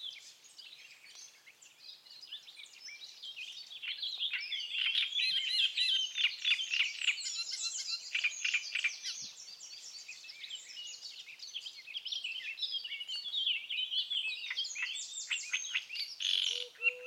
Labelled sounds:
Great Reed Warbler (Acrocephalus arundinaceus)
- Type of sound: song